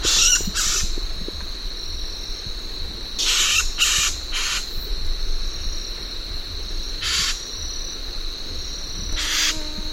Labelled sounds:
Seram Bush Warbler (Locustella musculus)
- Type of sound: call
- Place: Seram: Trans-Seram Highway, below pass towards north coast, Indonesia
- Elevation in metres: 1000
- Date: 2017-08-26 08:00